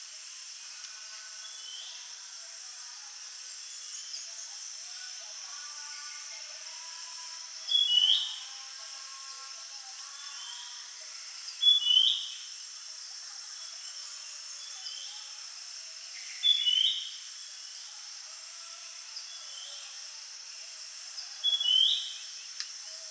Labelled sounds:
Javan Black-capped Babbler (Pellorneum capistratum)
- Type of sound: song